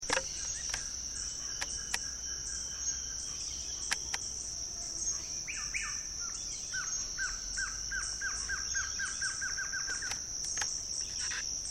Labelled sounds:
Glossy Antshrike (Sakesphorus luctuosus)
- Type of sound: song
- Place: Brazil Tocantins, Brazil
- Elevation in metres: 220
- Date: 2009-02-24 10:00